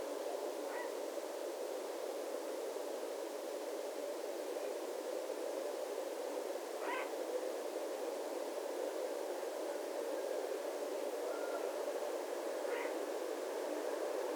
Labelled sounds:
Grey Heron (Ardea cinerea)
- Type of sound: nocturnal flight call
- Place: Avignon, Vaucluse, Provence-Alpes-Côte d'Azur, France
- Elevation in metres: 20
- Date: 2020-04-12 21:30